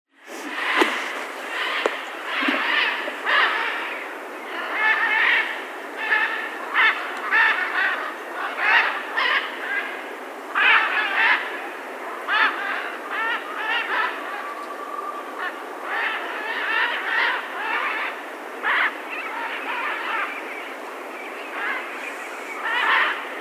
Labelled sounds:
Military Macaw (Ara militaris)
- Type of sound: call
- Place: Refugio Los Volcanes, Bolivia
- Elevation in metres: 1100
- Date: 2016-09-06 09:30